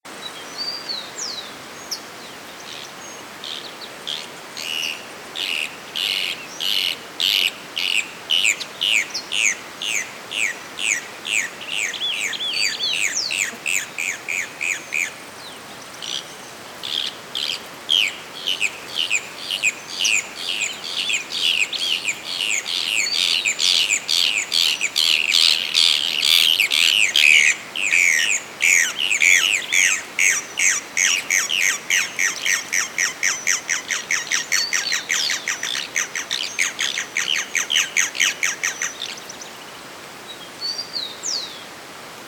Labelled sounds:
Brown Cacholote (Pseudoseisura lophotes)
- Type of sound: song
- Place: Comederos Campo Ademar Dri, 7 Km sur de Federación, Dpto. Federación, Entre Ríos, Argentina
- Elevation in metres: 36
- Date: 2010-12-02 17:15
- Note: Viento intenso que genera ruido en árboles y lago 'opaca' la grabación